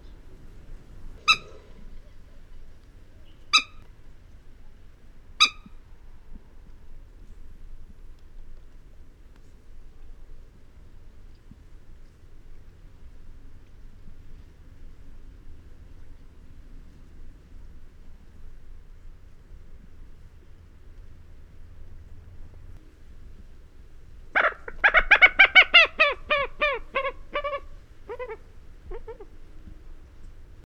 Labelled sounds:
Common Gallinule (Gallinula galeata)
- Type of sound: call